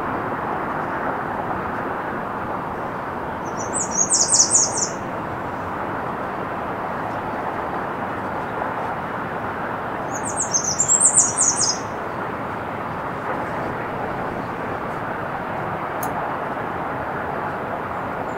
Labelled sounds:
Cape May Warbler (Setophaga tigrina)
- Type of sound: song